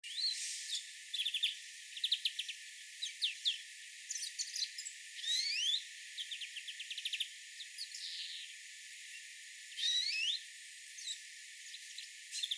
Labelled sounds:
European Greenfinch (Chloris chloris)
- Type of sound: call
- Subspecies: bilkevitchi
- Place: Abchasia, Pizunda, Georgia
- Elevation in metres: 1800
- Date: 2014-08-24 11:30